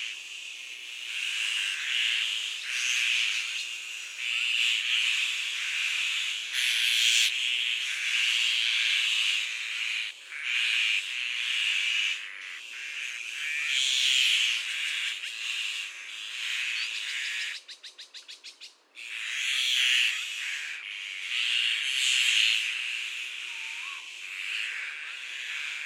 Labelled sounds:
Azure-winged Magpie (Cyanopica cyanus)